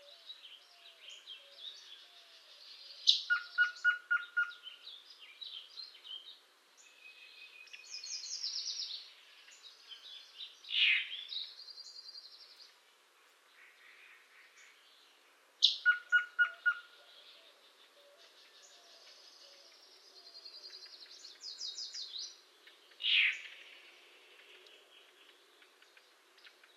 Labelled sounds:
Yellow-breasted Chat (Icteria virens)
- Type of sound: song